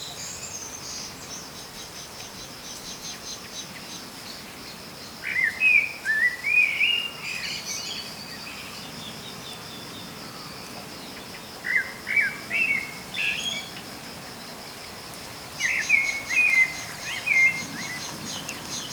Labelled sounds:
Common Blackbird (Turdus merula)